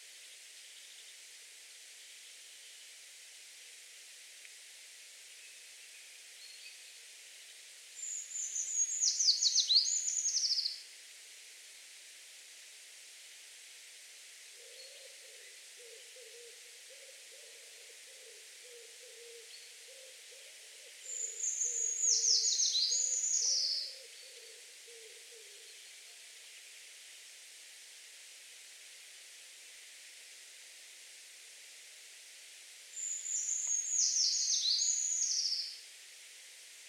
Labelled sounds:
Eurasian Treecreeper (Certhia familiaris)
- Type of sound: song